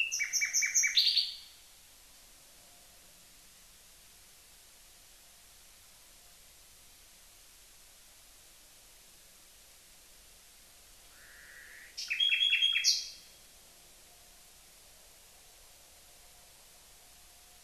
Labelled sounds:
Common Nightingale (Luscinia megarhynchos)
- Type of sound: song